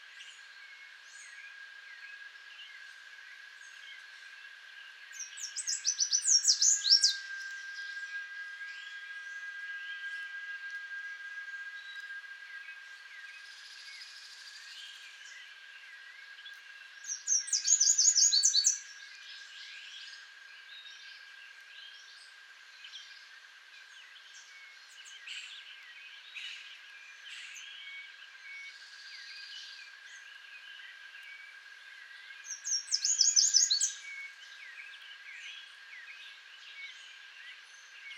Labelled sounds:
Chestnut-capped Warbler (Basileuterus delattrii)
- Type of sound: song